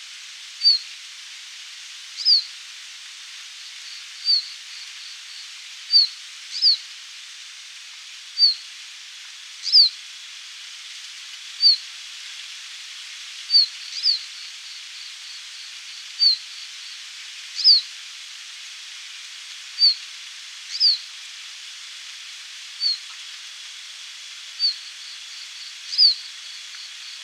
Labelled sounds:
Grey Bush Chat (Saxicola ferreus)
- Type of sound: call